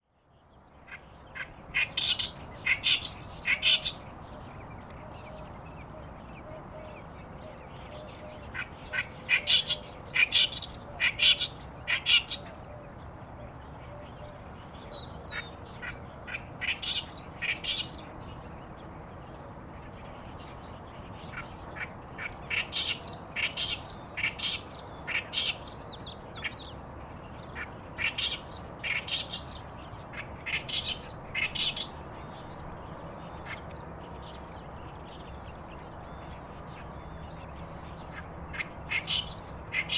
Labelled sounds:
Clamorous Reed Warbler (Acrocephalus stentoreus)
- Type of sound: song
- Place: Ain al-Fayda, Abu Dhabi, United Arab Emirates
- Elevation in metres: 220
- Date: 2021-02-16 07:30
- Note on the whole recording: Singing from top of reeds on edge of dense reedbed not long after dawn. Flew into pishing; then singing back